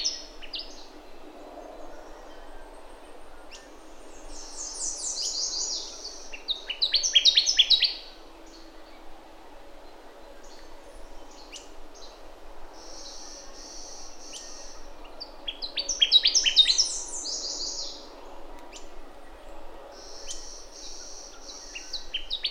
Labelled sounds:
Connecticut Warbler (Oporornis agilis)
- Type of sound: song